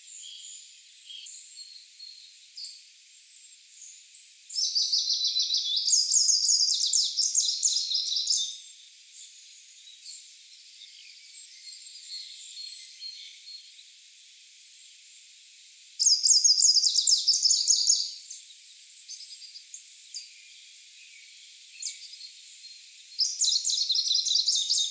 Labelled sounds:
Greenish Warbler (Phylloscopus trochiloides)
- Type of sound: song